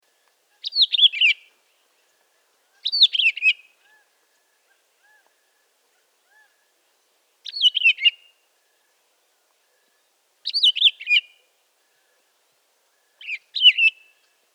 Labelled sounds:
Townsend's Solitaire (Myadestes townsendi)
- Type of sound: call
- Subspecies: townsendi
- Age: adult
- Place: Silver Creek, Cave Creek Canyon, Cochise County, Arizona, United States
- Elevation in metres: 1500
- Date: 2022-10-14 07:41
- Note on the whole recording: interval shortened at 0:24; exposed perch on top of an oak tree, 15 m up; all of this involves a different bird from recorded earlier this morning; wintering or migrating individual, one of many present